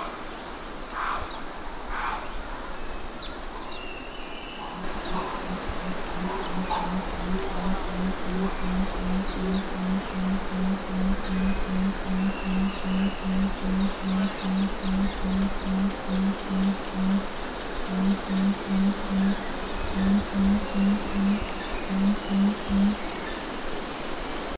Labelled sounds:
Buff-headed Coucal (Centropus milo)